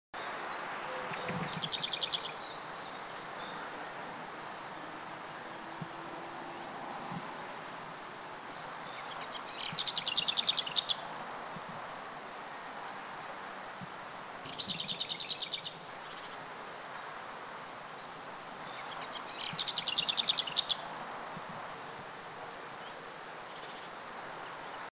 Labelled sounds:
Lesser Whitethroat (Sylvia curruca)
- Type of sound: song
- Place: Viersel, Antwerp, Flanders, Belgium
- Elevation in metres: 10
- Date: 2010-05-15 08:00